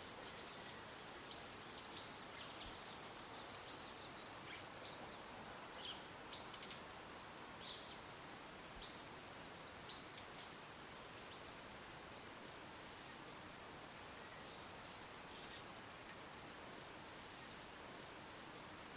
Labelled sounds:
European Pied Flycatcher (Ficedula hypoleuca)
- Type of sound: call